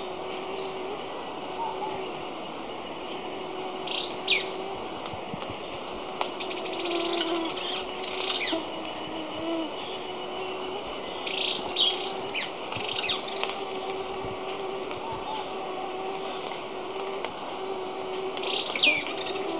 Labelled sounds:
White-ruffed Manakin (Corapipo altera)
- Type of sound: call